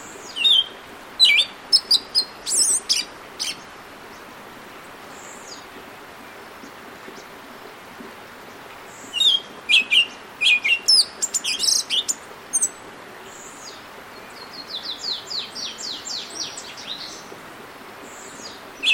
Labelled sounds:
Pale-eyed Thrush (Turdus leucops)
- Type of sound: song